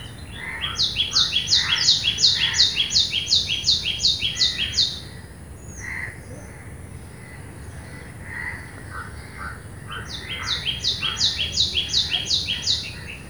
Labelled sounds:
Common Tailorbird (Orthotomus sutorius)
- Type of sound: call
- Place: Indian Institute of Technology Bombay, Mumbai Suburban, Maharashtra, India
- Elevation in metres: 50
- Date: 2020-08-01 09:30